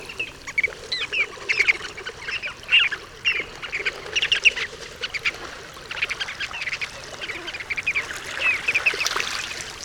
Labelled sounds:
Ruddy Turnstone (Arenaria interpres)
- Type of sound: call
- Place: Oost, Oosterend, Texel, Noord-Holland, Netherlands
- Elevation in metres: 0
- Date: 2015-11-08